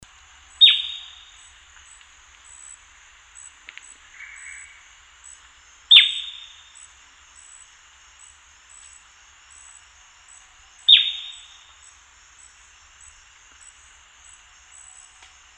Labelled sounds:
Rufous-capped Antthrush (Formicarius colma)
- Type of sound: call
- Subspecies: colma
- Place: Fred Pansa main camp, Sipaliwini, Suriname
- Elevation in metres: 70
- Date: 2019-07-27 16:30
- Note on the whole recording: Track edited against high pitched insect calls